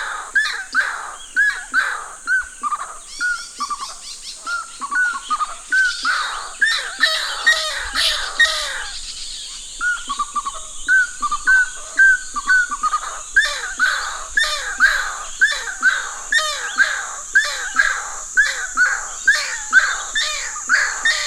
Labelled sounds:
Pale-vented Bush-hen (Amaurornis moluccana)
- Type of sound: song